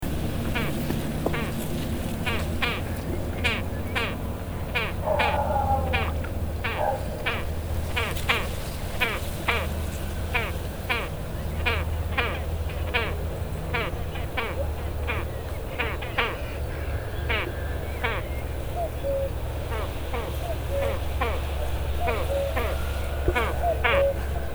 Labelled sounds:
Great Crested Grebe (Podiceps cristatus)
- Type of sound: call
- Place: Vogelplas Starrevaart, Leidschendam, ZH, Netherlands
- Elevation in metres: 0
- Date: 2010-06-05 16:15
- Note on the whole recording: a pair swimming by